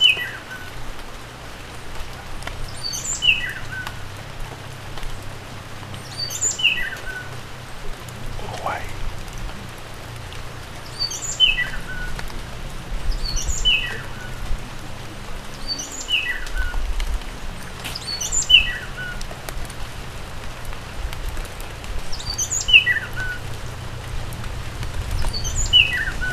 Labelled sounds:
Grey-breasted Wood Wren (Henicorhina leucophrys)
- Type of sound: song